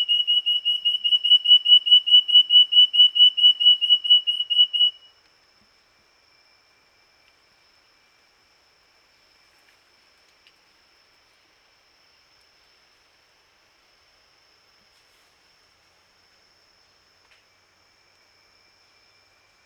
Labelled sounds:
Wing-banded Wren (Microcerculus bambla)
- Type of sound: song